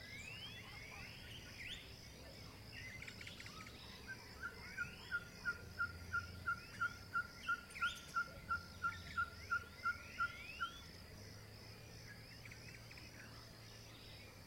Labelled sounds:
Ferruginous Pygmy Owl (Glaucidium brasilianum)
- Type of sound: song